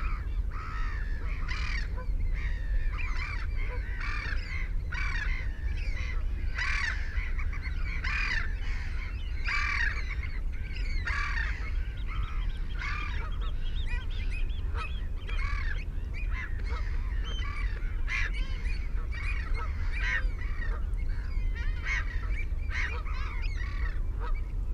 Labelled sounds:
Black-headed Gull (Chroicocephalus ridibundus)